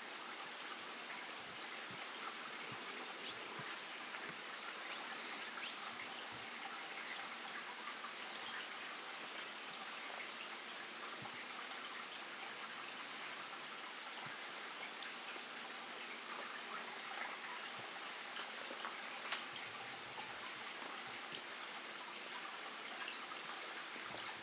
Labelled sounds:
Brown Creeper (Certhia americana)